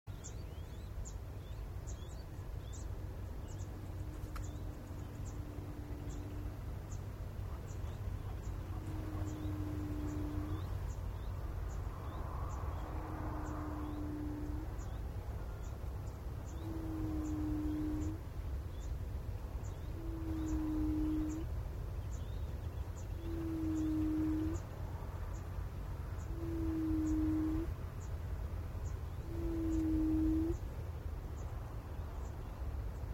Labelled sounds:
Common Buttonquail (Turnix sylvaticus)
- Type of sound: song
- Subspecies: sylvaticus
- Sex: female
- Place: sidi moussa-oualidia, el jadida, marruecos, Morocco
- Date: 2017-06-23
- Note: Sesión 26 de canto de una hembra. En esta ocasión sólo conseguí grabar de cerca uno de los ejemplares y no los dos. Volví a repetir localidad en la parcela donde grabé el día 21 de junio pues se dio la peculiar circunstancia de que había dos hembras de torillo cantando a la vez pues sus territorios eran anexos. Coloqué dos grabadoras intentando que cada uno de los aparatos coincidieran cerca del cantadero de cada uno de los ejemplares. Por desgracia hay motores de gasolina cercanos que los lugareños utilizan para accionar bombas de agua con las que regar sus parcelas de cultivo, pero el audio tiene el suficiente interés ornitológico como para subirlo a la web aun con un fuerte filtraje el cual, por otra parte, no parece afectar al canto demasiado debido a su concreto rango de frecuencia sonora. El torillo andaluz tiene una interesante inversión en los papeles sexuales poco frecuente en las aves, ya que la hembra, que es más colorida y casi un tercio mayor que el macho, canta y defiende el territorio mientras que él es quien incuba y cuida de los polluelos